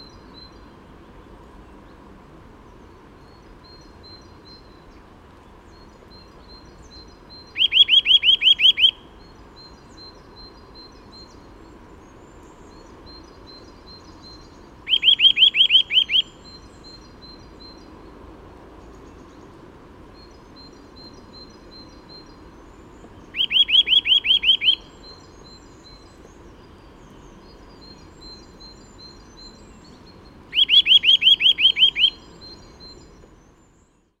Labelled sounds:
Eurasian Nuthatch (Sitta europaea)
- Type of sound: call